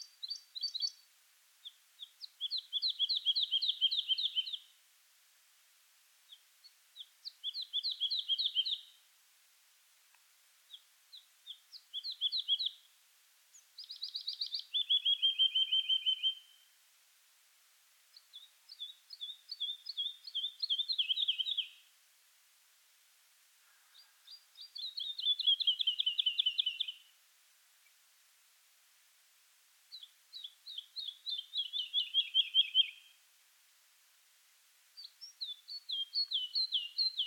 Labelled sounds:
Woodlark (Lullula arborea)
- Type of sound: song